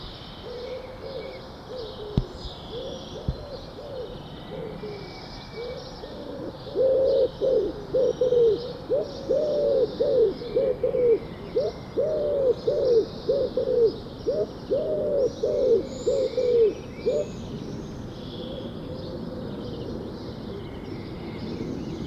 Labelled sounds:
Common Wood Pigeon (Columba palumbus)
- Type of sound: song
- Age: adult
- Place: Kreisfreie Stadt Speyer (near Speyer), Karlsruhe, Rheinland-Pfalz, Germany
- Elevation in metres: 100
- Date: 2022-05-14 06:14